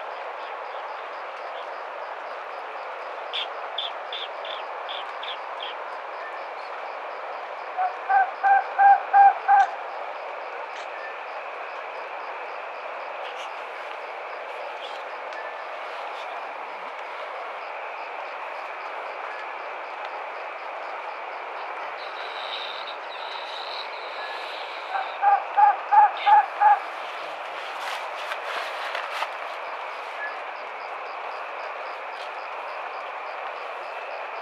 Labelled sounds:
Rainforest Scops Owl (Otus rutilus)
- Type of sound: call